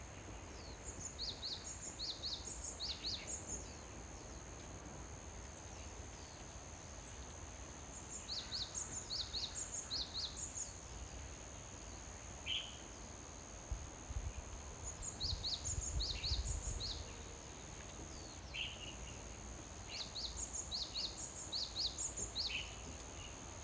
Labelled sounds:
Cinereous Tit (Parus cinereus)
- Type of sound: song
- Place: Fancun, Wanning, Hainan, China
- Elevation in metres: 20
- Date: 2024-02-11 09:30